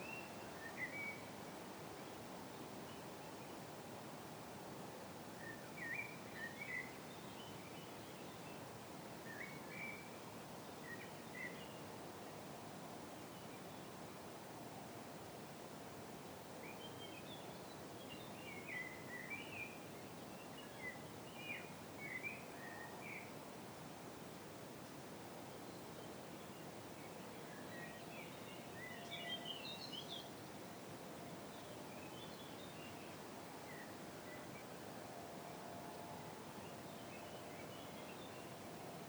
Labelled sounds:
Common Blackbird (Turdus merula)
- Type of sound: song